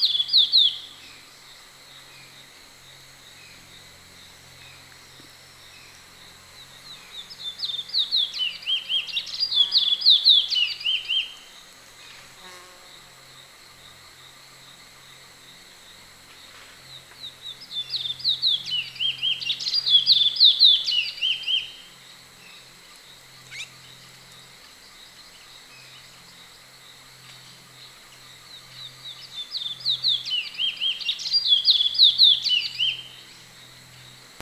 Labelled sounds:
Chestnut-bellied Seed Finch (Sporophila angolensis)
- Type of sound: song